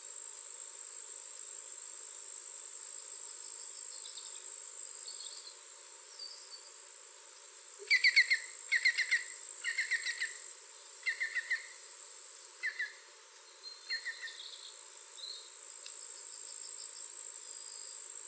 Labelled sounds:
European Robin (Erithacus rubecula)
- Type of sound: song